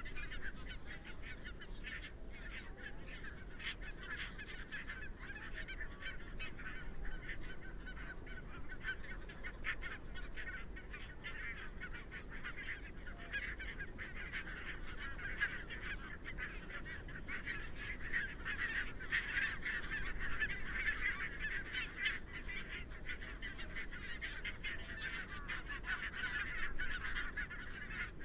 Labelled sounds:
Barnacle Goose (Branta leucopsis)